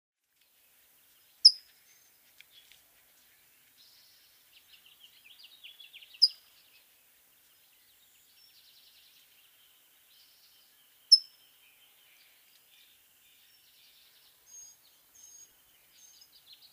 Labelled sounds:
California Towhee (Melozone crissalis)
- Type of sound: call
- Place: Rice Canyon, Chula Vista, San Diego County, California, United States
- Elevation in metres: 90
- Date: 2019-06-19 07:51